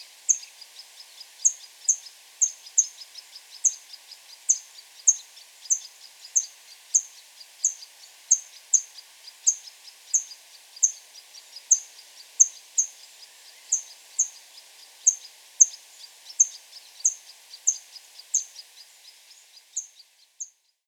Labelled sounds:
Buff-barred Warbler (Phylloscopus pulcher)
- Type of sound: call